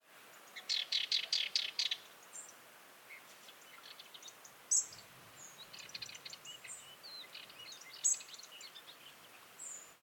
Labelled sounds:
Sardinian Warbler (Curruca melanocephala)
- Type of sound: call, subsong
- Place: Res. Capo Gallo, Palermo, Sicily, Italy
- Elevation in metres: 30
- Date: 2022-10-26 16:40